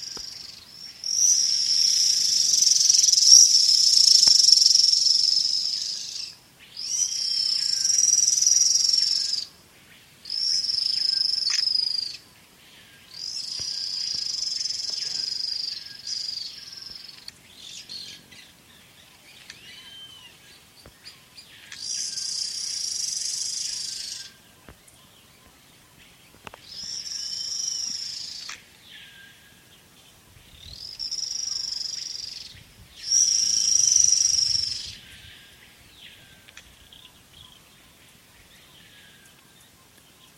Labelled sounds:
White-tipped Swift (Aeronautes montivagus)
- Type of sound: call